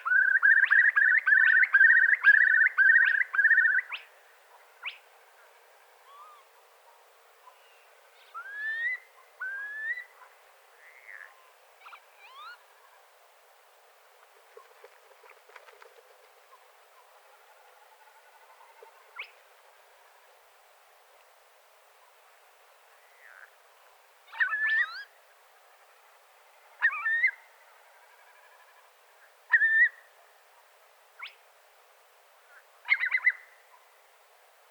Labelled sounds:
Eurasian Curlew (Numenius arquata)